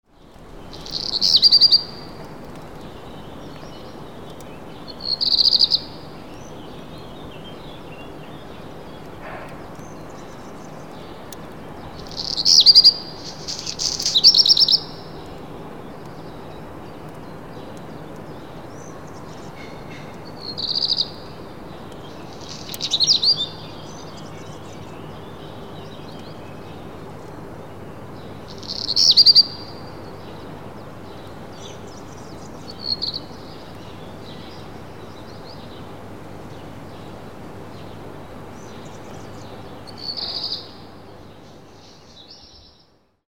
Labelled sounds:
Black Redstart (Phoenicurus ochruros)
- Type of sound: song
- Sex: male
- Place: Mannheim, Karlsruhe, Baden-Württemberg, Germany
- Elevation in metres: 100
- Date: 2015-06-14 06:35
- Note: Song of a female coloured bird. recording Equipment: Sennheiser ME 67, Sound devices 702